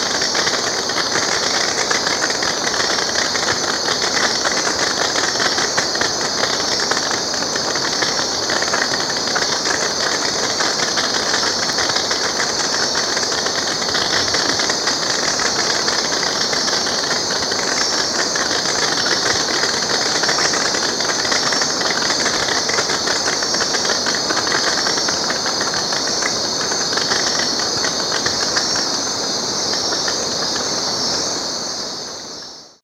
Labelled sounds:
Oilbird (Steatornis caripensis)
- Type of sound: calls